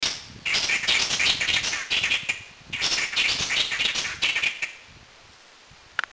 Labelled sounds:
Stripe-backed Wren (Campylorhynchus nuchalis)
- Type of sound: song
- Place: Hacienda Vuelta Larga, Venezuela
- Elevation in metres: 100
- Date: 2012-08-07
- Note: recorded iat forest edge